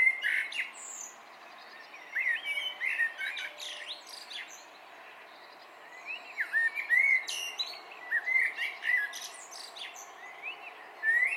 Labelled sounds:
Common Blackbird (Turdus merula)
- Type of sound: song